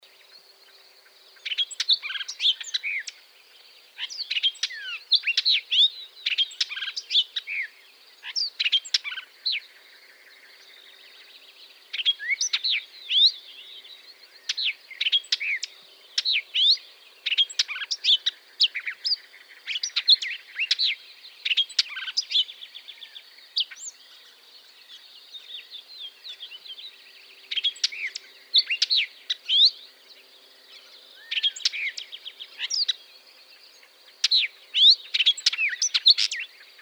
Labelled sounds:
Hooded Oriole (Icterus cucullatus)
- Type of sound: call, dawn song
- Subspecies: nelsoni
- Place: Portal, Arizona, United States
- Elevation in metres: 1400
- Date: 2013-06-22 04:55
- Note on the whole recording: one-year-old male singing from an exposed perch on the top of a short mesquite in mesquite scrub; now about 20 minutes before sunrise; much appropriation again; as general comment, in any given year, I am recording just two or three individuals of this species in Portal, but on many dates; 4th recording of this bird on this date